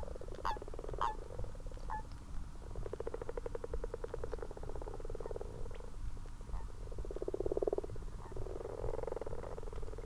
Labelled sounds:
Common Frog (Rana temporaria)
- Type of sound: advertisement call